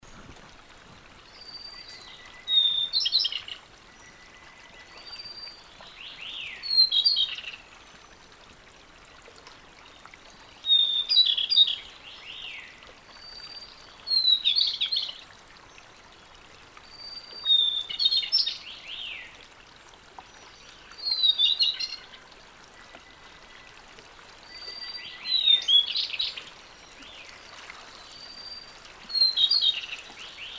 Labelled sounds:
Taiwan Shortwing (Brachypteryx goodfellowi)
- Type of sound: song
- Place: Taiwan Blue Gate Trail, Taiwan
- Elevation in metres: 2000
- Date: 2009-04-28 06:30